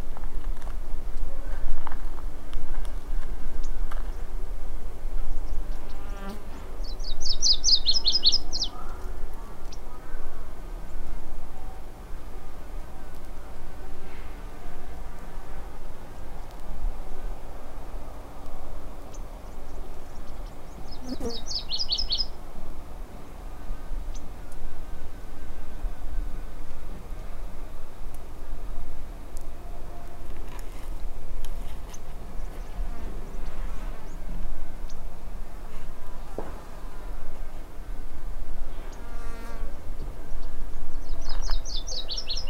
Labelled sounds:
Virginia's Warbler (Leiothlypis virginiae)
- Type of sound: song